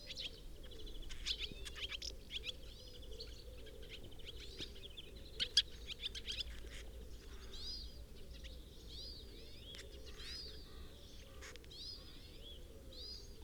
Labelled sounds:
Barn Swallow (Hirundo rustica)
- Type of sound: call, flight call
- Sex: female, male
- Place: Ryedale District (near Helperthorpe), North Yorkshire, England, United Kingdom
- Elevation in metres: 80
- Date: 2014-07-30 05:56
- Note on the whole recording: Swallow song and calls ... not filtered ... parabolic